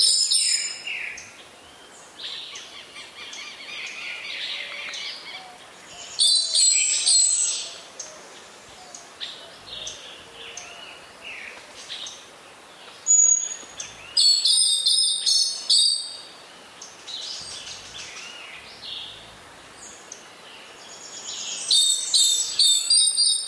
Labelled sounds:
Blacksmith Thrush (Turdus subalaris)
- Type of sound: song